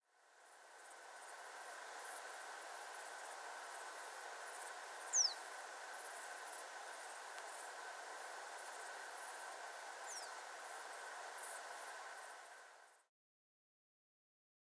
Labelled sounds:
Common Reed Bunting (Emberiza schoeniclus)
- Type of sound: nocturnal flight call
- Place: Landsort, Nynäshamn Municipality, Stockholms län, Sweden
- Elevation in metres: 10
- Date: 2021-10-05 03:00